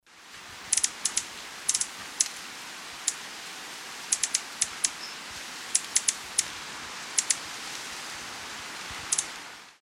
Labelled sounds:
Tyrian Metaltail (Metallura tyrianthina)
- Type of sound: call, foraging calls
- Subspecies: tyrianthina
- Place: Loja: Cajanuma, Ecuador
- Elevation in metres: 2750